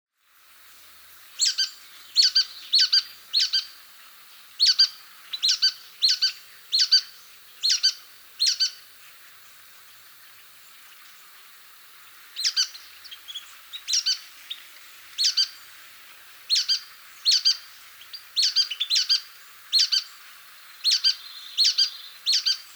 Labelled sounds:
Brown-headed Nuthatch (Sitta pusilla)
- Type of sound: call
- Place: Tosohatchee Wildlife Management Area, Orange County, Florida, United States
- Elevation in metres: 10
- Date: 2014-03-09 08:54
- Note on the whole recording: from calling pair